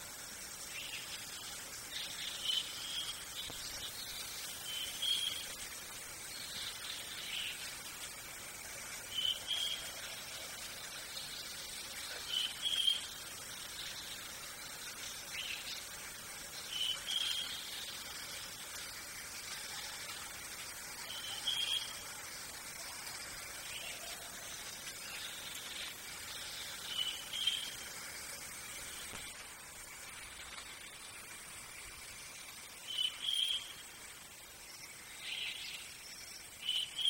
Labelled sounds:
Rufous-winged Philentoma (Philentoma pyrhoptera)
- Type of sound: song